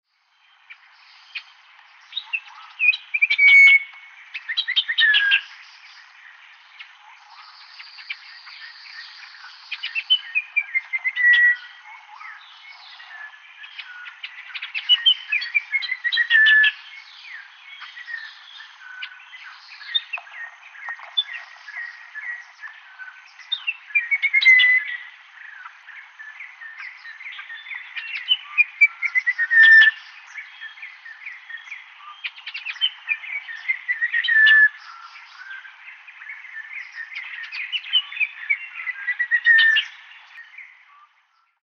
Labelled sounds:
Mountain Illadopsis (Illadopsis pyrrhoptera)
- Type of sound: song
- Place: Rondo Retreat (Lower garden), Kakamega Forest, Kenya
- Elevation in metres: 1600
- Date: 2016-03-26 07:00
- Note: Group of three or four birds seen briefly in dense riparian undergrowth; remained very close during recording. Thanks to James Bradley for assistance with ID